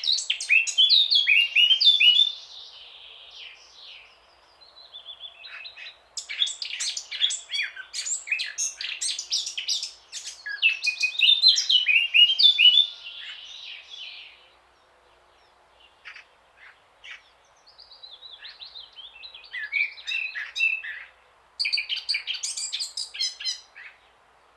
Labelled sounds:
Eurasian Blackcap (Sylvia atricapilla)
- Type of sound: song